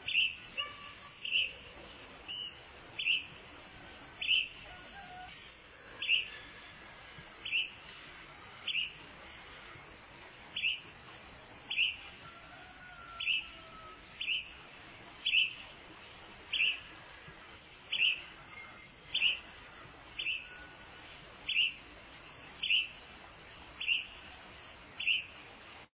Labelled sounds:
Chilean Elaenia (Elaenia chilensis)
- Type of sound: song